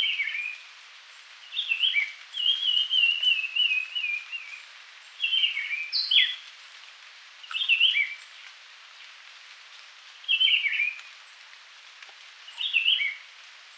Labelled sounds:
Rufous-browed Peppershrike (Cyclarhis gujanensis)
- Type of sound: song